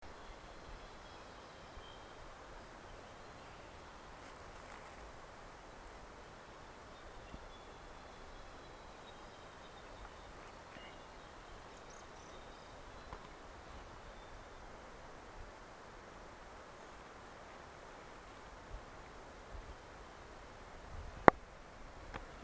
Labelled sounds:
Vaux's Swift (Chaetura vauxi)
- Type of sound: flight call
- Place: Parque Nacional Montaña de Celaque, Departamento de Lempira, Honduras
- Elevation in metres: 1700
- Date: 2017-04-30 08:30